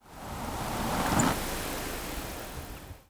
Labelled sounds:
Rustic Bunting (Emberiza rustica)
- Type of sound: flight call
- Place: Säräisniemi, Vaala, Kainuu, Finland
- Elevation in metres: 130
- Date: 2023-09-09 09:11